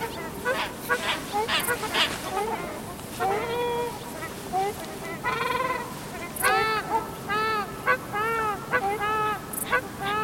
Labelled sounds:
Ruddy Shelduck (Tadorna ferruginea)